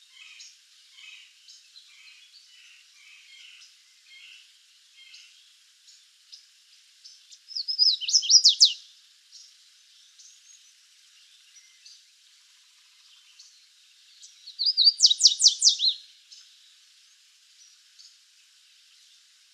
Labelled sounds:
American Yellow Warbler (Setophaga aestiva)
- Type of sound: song